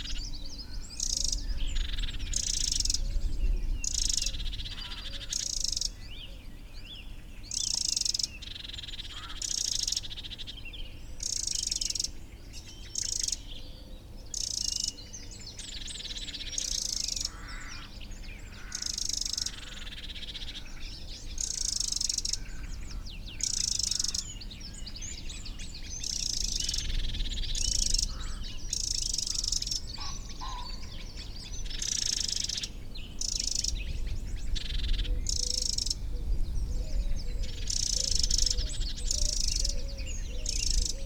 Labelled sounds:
Eurasian Wren (Troglodytes troglodytes)
- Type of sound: call